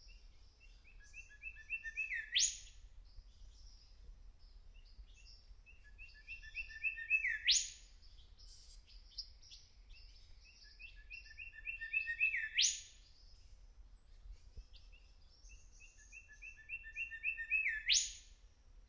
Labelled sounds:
Australian Golden Whistler (Pachycephala pectoralis)
- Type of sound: song